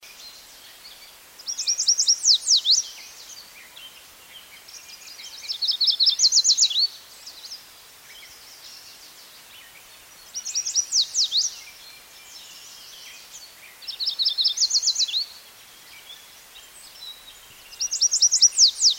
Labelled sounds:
American Yellow Warbler (Setophaga aestiva)
- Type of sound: song
- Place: Croton Point Park, Croton-on-Hudson, Westchester County, New York, United States
- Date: 2014-05-11 10:40